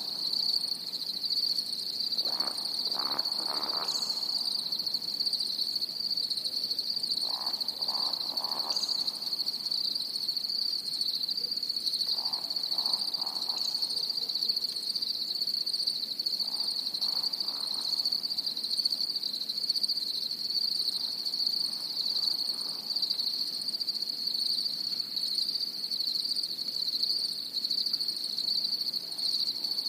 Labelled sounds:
Eurasian Woodcock (Scolopax rusticola)